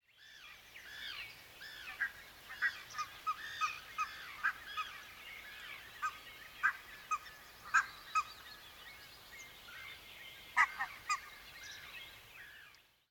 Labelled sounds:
Barnacle Goose (Branta leucopsis)
- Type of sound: call, flight call
- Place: Örstig, Nyköping Municipality, Södermanland County, Sweden
- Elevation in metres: 0
- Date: 2022-06-05